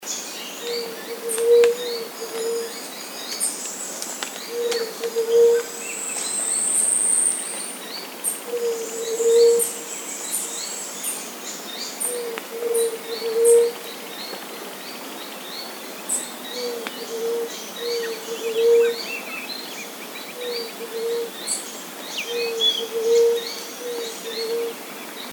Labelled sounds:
Yungas Dove (Leptotila megalura)
- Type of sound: song
- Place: Abra Santa Laura, Salta, Argentina
- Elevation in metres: 1520
- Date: 2006-12-04 17:42